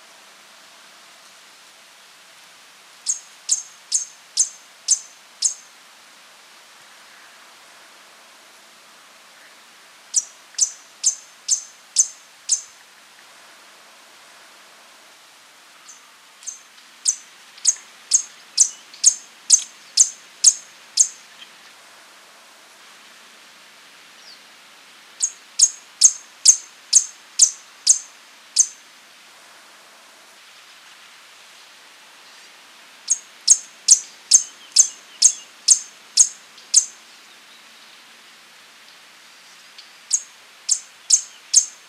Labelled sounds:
Sparkling Violetear (Colibri coruscans)
- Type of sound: song